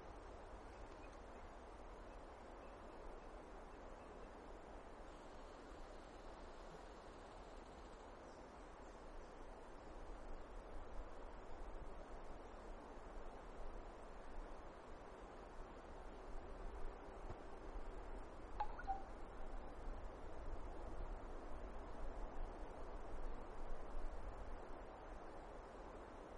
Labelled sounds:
Northern Raven (Corvus corax)
- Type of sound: call